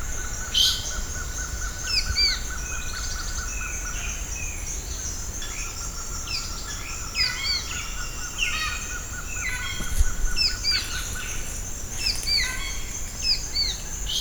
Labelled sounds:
White-flanked Antwren (Myrmotherula axillaris)
- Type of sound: song